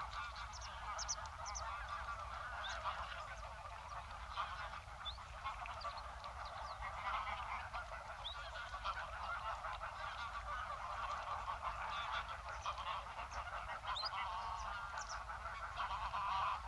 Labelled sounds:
Greylag Goose (Anser anser)